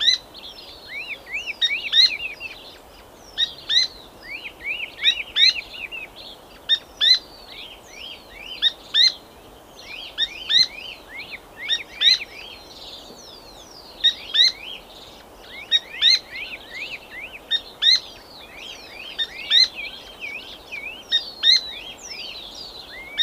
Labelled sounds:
Azara's Spinetail (Synallaxis azarae)
- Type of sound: song